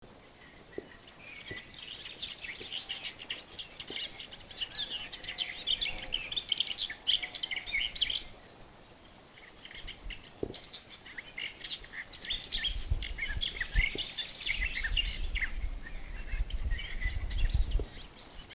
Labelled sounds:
Eurasian Blackcap (Sylvia atricapilla)
- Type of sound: song
- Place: Municipality of Surdulica (near Vlasina Rid), Pčinjski Okrug, Serbia
- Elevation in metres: 1300
- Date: 2016-05-23 11:30